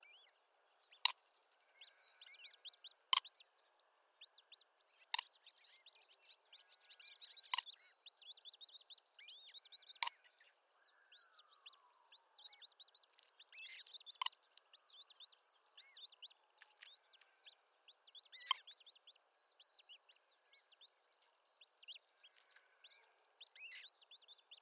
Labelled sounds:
American Coot (Fulica americana)
- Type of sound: begging call, call
- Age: adult, nestling
- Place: Sierra Morelos, Toluca, Estado de México, Mexico
- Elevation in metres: 2700
- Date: 2022-10-06 09:35
- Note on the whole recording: one adult with three chicks, the strong call is from the adult and the tiny ones from chicks, only two chicks calling